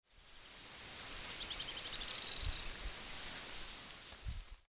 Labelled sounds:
Puna Canastero (Asthenes sclateri)
- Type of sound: song
- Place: Isla del Sol, Bolivia
- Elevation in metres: 4000
- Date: 2011-11-03 14:00